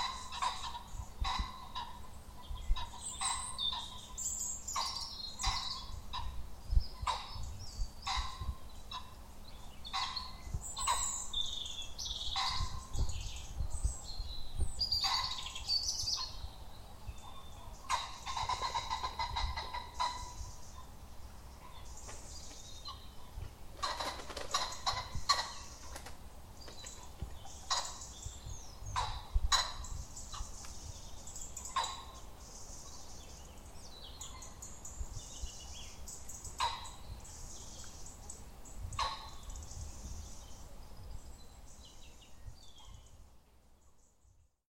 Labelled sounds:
Common Pheasant (Phasianus colchicus)